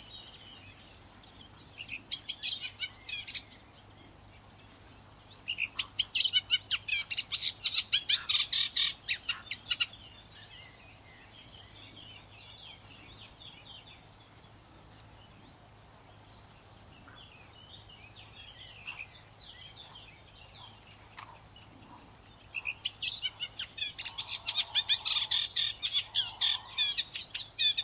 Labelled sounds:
Eurasian Reed Warbler (Acrocephalus scirpaceus)
- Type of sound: song